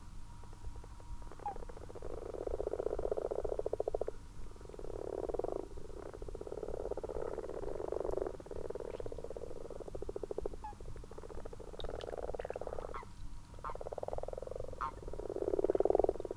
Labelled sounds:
Common Frog (Rana temporaria)
- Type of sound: advertisement call